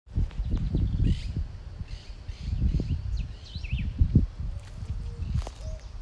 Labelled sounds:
Golden-billed Saltator (Saltator aurantiirostris)
- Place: Facultad de Agronomia, Ciudad Autonoma de Buenos Aires, Argentina
- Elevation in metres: 10
- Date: 2024-01-29 08:00